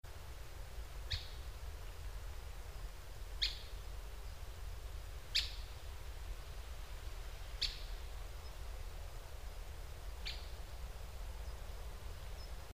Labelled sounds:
Great Spotted Woodpecker (Dendrocopos major)
- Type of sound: alarm call
- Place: arroyo algarbe, hinojos, huelva, andalucía, Spain
- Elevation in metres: 60
- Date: 2017-09-19